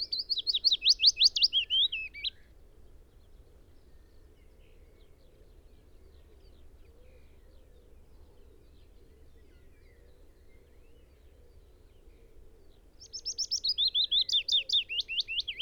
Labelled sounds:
Willow Warbler (Phylloscopus trochilus)
- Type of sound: song